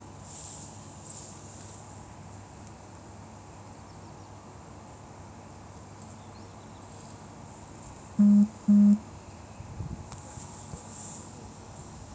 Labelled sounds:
Black Redstart (Phoenicurus ochruros)
- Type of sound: song
- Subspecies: gibraltariensis
- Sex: male
- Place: Katowice Voivodeship (near Katowice), Katowice, Województwo Śląskie, Poland
- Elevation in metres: 280
- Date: 2023-10-16 15:00
- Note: University campus